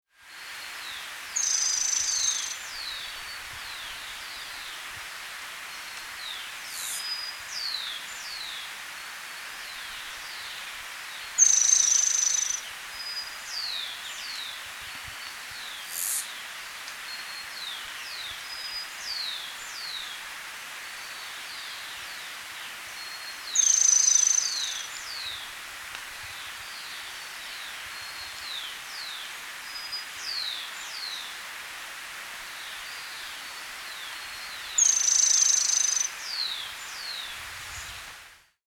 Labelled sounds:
White-sided Flowerpiercer (Diglossa albilatera)
- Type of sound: song
- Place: R.N. Rio Blanco, Caldas, Colombia
- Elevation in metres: 2600
- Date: 2009-12-30 06:00